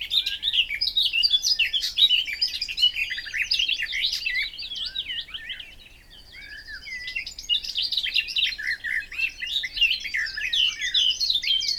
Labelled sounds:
Garden Warbler (Sylvia borin)
- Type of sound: song